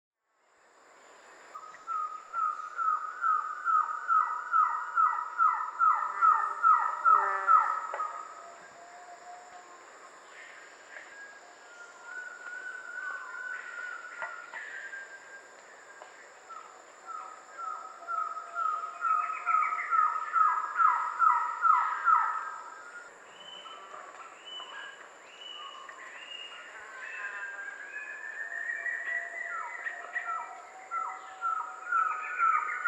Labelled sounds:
Green-backed Trogon (Trogon viridis)
- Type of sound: song
- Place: Mozeskreek area, W Suriname, Suriname
- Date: 2010-03-14